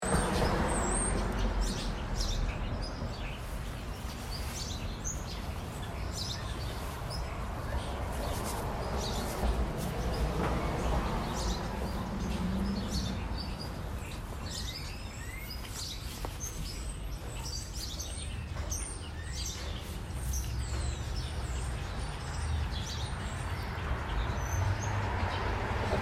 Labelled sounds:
House Sparrow (Passer domesticus)
- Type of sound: street traffic
- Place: Washington, District of Columbia, District of Columbia, United States
- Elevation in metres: 60
- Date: 2021-02-08 12:30
- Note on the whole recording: Unmodified